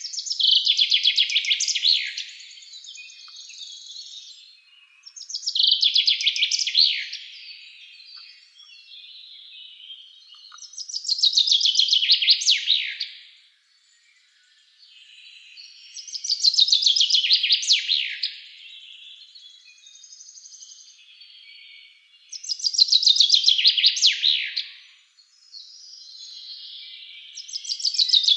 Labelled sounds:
Common Chaffinch (Fringilla coelebs)
- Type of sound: song